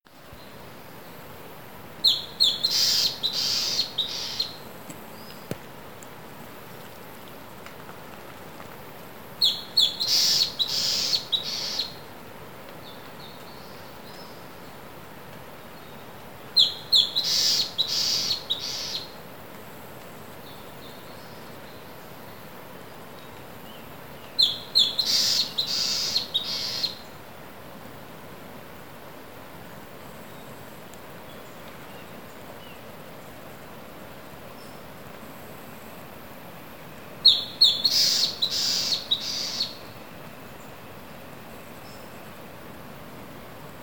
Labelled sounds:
Streak-headed Antbird (Drymophila striaticeps)
- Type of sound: song
- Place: Ventanas Jardín Antioquia, Colombia
- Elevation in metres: 2900
- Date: 2017-12-15 17:00